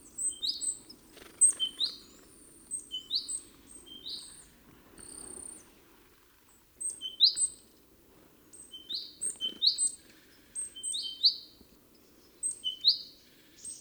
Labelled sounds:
Great Tit (Parus major)
- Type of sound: lekking/play